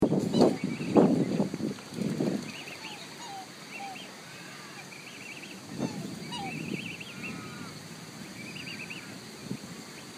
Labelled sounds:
Black Swan (Cygnus atratus)
- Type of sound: call
- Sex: female, male
- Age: juvenile
- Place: Kewdale, Western Australia, Australia
- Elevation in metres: 10
- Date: 2014-01-22 11:00
- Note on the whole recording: One male and one female adult, with four juveniles. Adults doing the 'hoot' call with juveniles begging